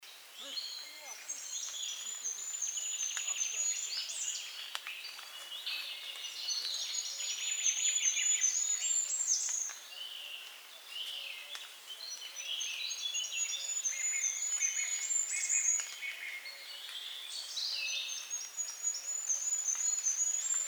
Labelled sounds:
Goldcrest (Regulus regulus)
- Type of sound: song
- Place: Castricum, Castricum, Noord-Holland, Netherlands
- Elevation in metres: 10
- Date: 2019-06-12 20:11